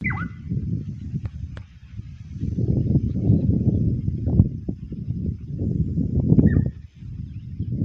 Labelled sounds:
Black-headed Oriole (Oriolus larvatus)
- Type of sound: whistle
- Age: adult
- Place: Mandegee farm, oloitoktok, Kenya
- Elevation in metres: 1500
- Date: 2020-11-11 10:06